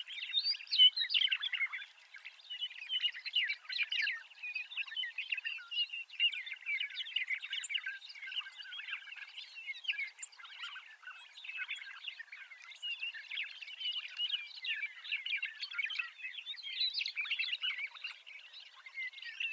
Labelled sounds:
Western Meadowlark (Sturnella neglecta)